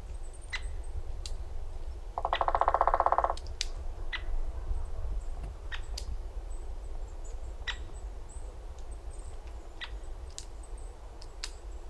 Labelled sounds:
Great Spotted Woodpecker (Dendrocopos major)